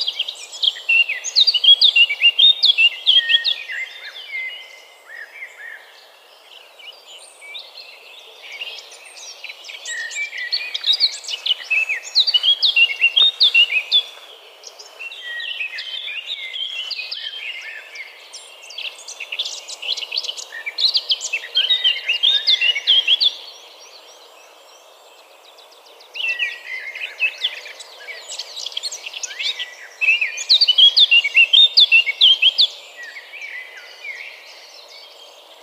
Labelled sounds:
Eurasian Blackcap (Sylvia atricapilla)
- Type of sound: song